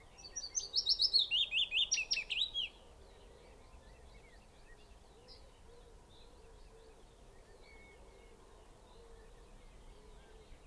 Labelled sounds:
Willow Warbler (Phylloscopus trochilus)
- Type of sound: song